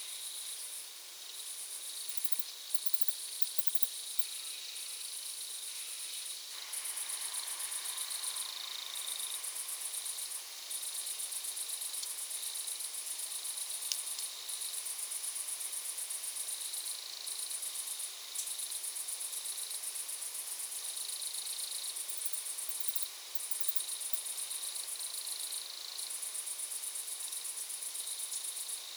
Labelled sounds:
Alpine Saw Bush-cricket (Barbitistes obtusus)